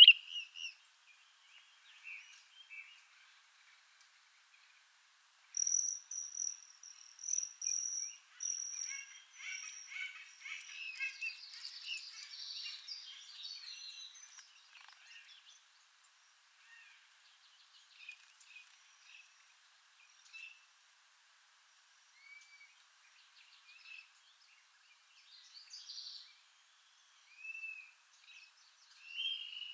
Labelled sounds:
Dusky-capped Flycatcher (Myiarchus tuberculifer)